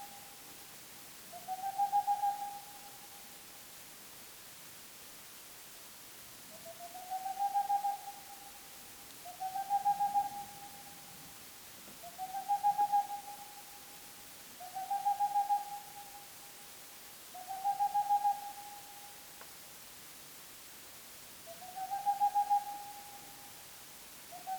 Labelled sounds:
Boreal Owl (Aegolius funereus)